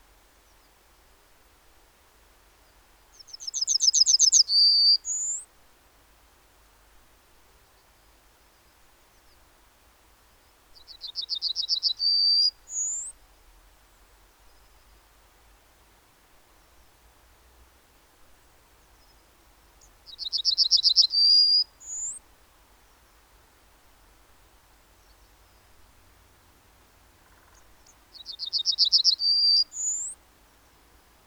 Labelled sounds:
Yellowhammer (Emberiza citrinella)